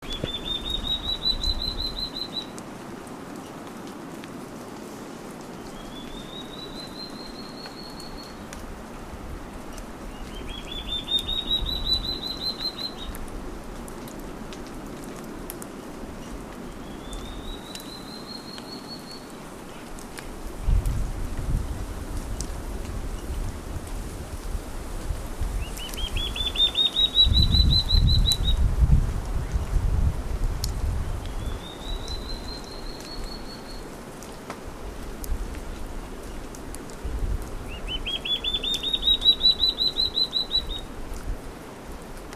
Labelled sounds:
Crescent-faced Antpitta (Grallaricula lineifrons)
- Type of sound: song
- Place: Termales de San Juan, PN Puracé, Cauca, Colombia
- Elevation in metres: 3400
- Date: 2016-08-10 09:00
- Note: Songs from two birds responding to playback after spontaneous singing. The birds kept low in a densely vegetated, wet, Chusquea-dominated elfin forest at the edge of more open paramo